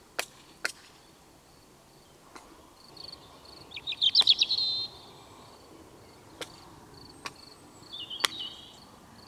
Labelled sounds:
European Nightjar (Caprimulgus europaeus)
- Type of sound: claquement d'ailes
- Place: Jullouville, Manche, Normandie, France
- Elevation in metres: 100
- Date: 2022-06-15 23:00